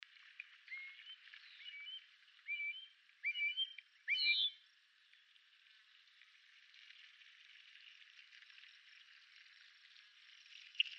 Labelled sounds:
Long-billed Curlew (Numenius americanus)
- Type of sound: song
- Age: adult
- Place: Clover Valley, Elko County, Nevada, United States
- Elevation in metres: 1700
- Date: 2018-06-12 11:06
- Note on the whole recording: calls from a couple of birds on the ground, then one took off and landed with some tremulos; after 2:34, resumed displays with flapping steep ups and long, flat glides while giving the uniform display song